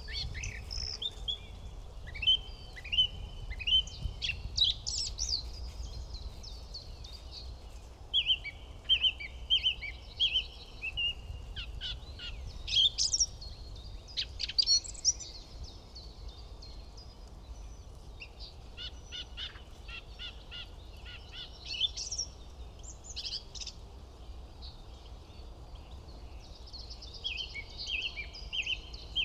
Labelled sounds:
Song Thrush (Turdus philomelos)
- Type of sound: song